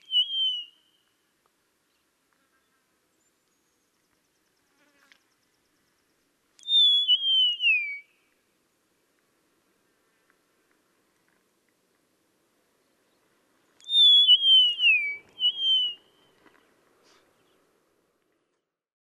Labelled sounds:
Rosy-patched Bushshrike (Telophorus cruentus)
- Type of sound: song